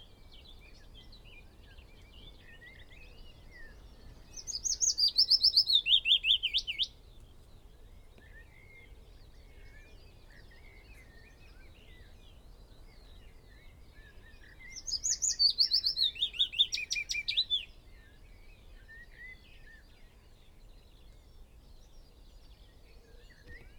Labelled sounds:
Willow Warbler (Phylloscopus trochilus)
- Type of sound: song